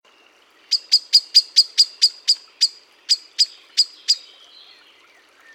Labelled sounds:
Common Blackbird (Turdus merula)
- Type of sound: alarm call
- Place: Geel, Antwerpen, Vlaanderen, Belgium
- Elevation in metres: 20
- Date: 2020-05-03 21:05